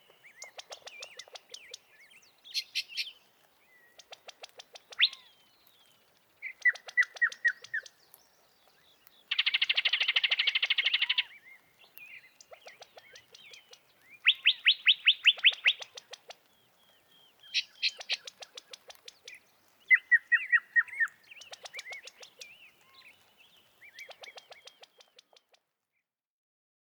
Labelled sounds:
Yellow-breasted Chat (Icteria virens)
- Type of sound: song